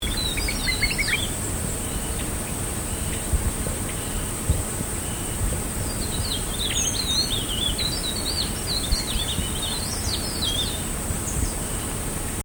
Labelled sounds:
Mountain Leaf Warbler (Phylloscopus trivirgatus)
- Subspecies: trivirgatus
- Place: Mt Merapi, Java, Indonesia
- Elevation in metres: 840
- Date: 1995-11-14 8:40